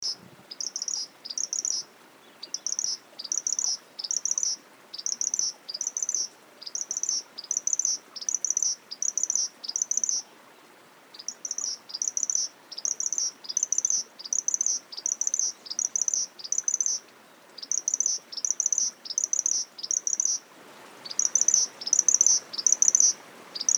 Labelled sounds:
Spotted Bush Warbler (Locustella thoracica)
- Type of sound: song
- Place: Longcanggou, Yingjing, Sichuan, China
- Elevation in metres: 2400
- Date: 2013-05-25 11:51
- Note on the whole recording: Full song, in response to playback, starting quietly and increasing in volume